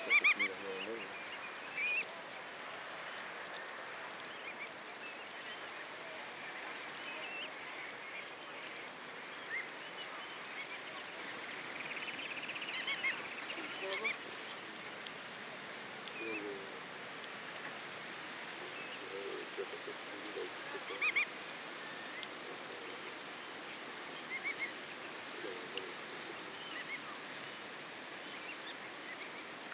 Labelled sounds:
Bar-tailed Godwit (Limosa lapponica)
- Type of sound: flight call, trisyllabic flight call
- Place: Île-de-Sein, Finistère, Bretagne, France
- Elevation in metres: 0
- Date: 2020-09-06 08:00